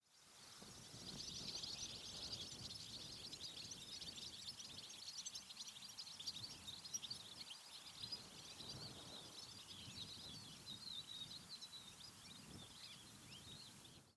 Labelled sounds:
European Goldfinch (Carduelis carduelis)
- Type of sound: alarm call, call, flight call
- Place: Alvega (near Ortiga), Abrantes, Santarém, Portugal
- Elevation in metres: 40
- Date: 2021-02-14 11:30